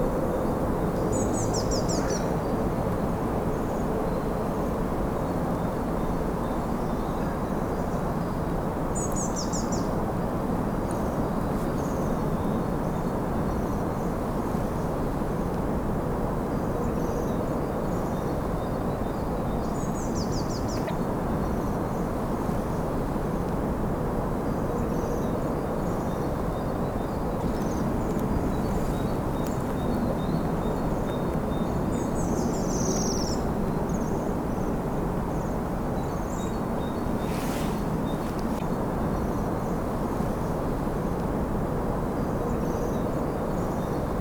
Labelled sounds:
Eurasian Blue Tit (Cyanistes caeruleus)
- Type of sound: song